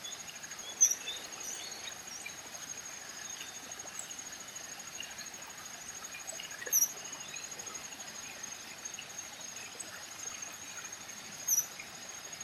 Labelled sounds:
White-headed Marsh Tyrant (Arundinicola leucocephala)
- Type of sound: call, song
- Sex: male
- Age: adult
- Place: Taquaral de Goiás, Taquaral de Goiás, Goiás, Brazil
- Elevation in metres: 750
- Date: 2022-11-15 7:52
- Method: in the hand